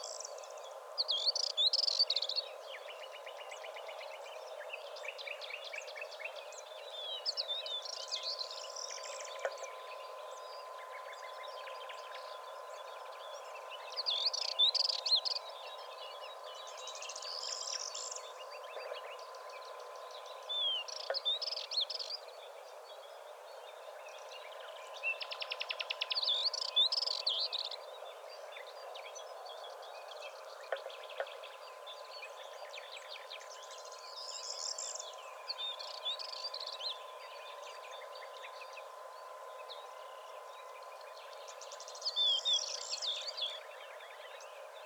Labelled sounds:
Spectacled Warbler (Curruca conspicillata)
- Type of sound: song